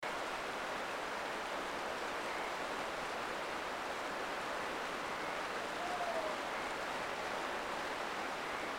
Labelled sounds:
Maghreb Owl (Strix mauritanica)
- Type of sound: call
- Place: Al Haouz, Marrakech-Safi, Morocco
- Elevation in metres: 900
- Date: 2017-04-01 21:00